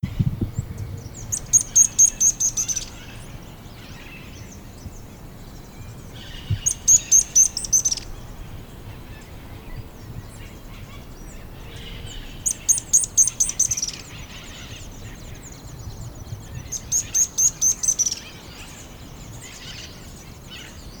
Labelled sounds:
Pallid Spinetail (Cranioleuca pallida)
- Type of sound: song
- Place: Botanical Garden UFJF (near Juiz de Fora), Juiz de Fora, Minas Gerais, Brazil
- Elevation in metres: 700
- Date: 2021-08-14 07:05